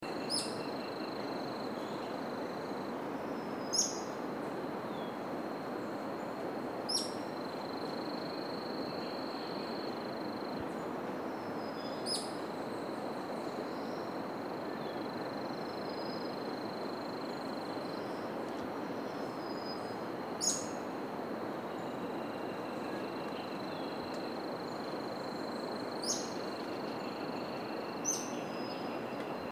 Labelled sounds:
Slaty Gnateater (Conopophaga ardesiaca)
- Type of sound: call
- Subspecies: saturata
- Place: Cock-of-the-Rock Lodge, San Pedro, Manu Rd, Cusco dept., Peru
- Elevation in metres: 1480
- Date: 2009-08-23 7:00